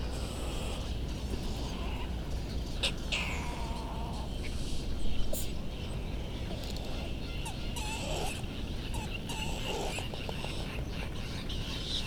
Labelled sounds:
Bonin Petrel (Pterodroma hypoleuca)